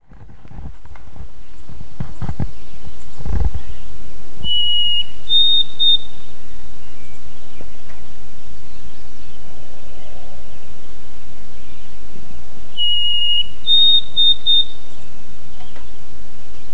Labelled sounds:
White-throated Sparrow (Zonotrichia albicollis)
- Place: New Harmony Road bog N of woodlot, Canada
- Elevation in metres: 70
- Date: 2020-07-18 06:03
- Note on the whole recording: Bog edge,. Varied in number of call components